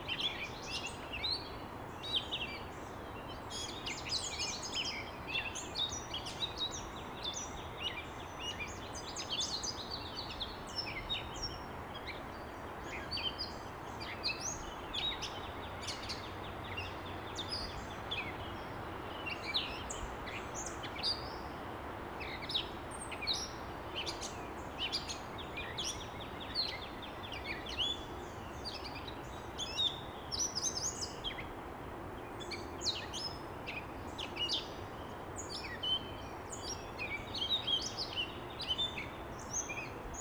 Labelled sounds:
Grey Catbird (Dumetella carolinensis)
- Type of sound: song